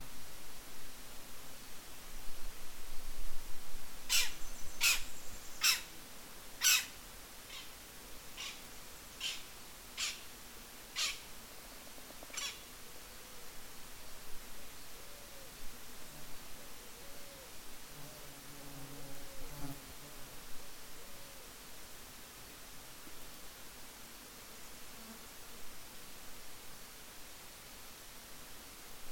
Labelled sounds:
Pale-crested Woodpecker (Celeus lugubris)
- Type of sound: call
- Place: General Obligado, Santa Fe, Argentina
- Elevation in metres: 60
- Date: 2021-10-10 15:20